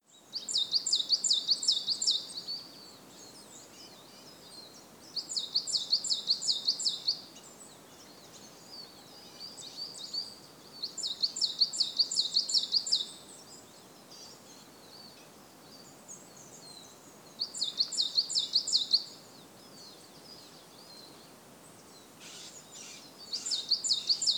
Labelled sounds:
Coal Tit (Periparus ater)
- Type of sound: song
- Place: Çamlıyayla, Mersin, Turkey
- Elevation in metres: 1100
- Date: 2020-12-24 16:10
- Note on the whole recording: d-100 + em272 stereo clippy